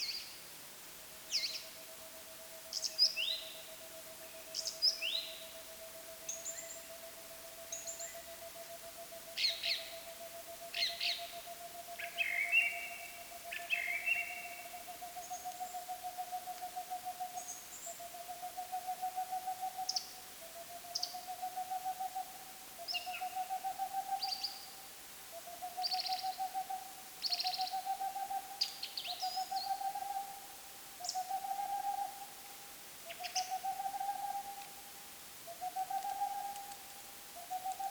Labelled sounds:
Boreal Owl (Aegolius funereus)
- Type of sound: song, long introductory notes
- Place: Grande-Rivière Château, Jura, Bourgogne-Franche-Comté, France
- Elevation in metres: 1100
- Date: 2021-04-01 21:00